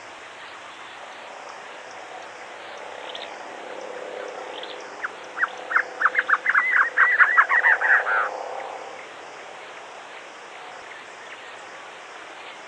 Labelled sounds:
Silvery-cheeked Antshrike (Sakesphorus cristatus)